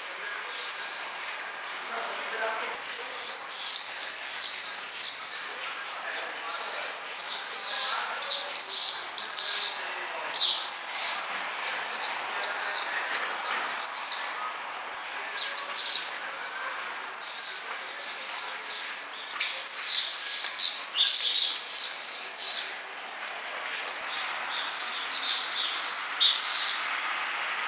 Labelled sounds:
Pallid Swift (Apus pallidus)